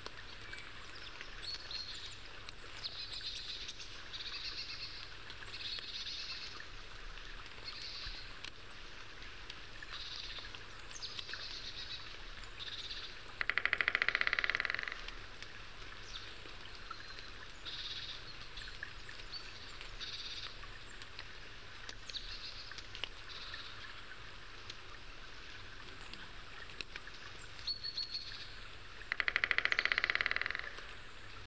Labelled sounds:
White-backed Woodpecker (Dendrocopos leucotos)
- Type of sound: drumming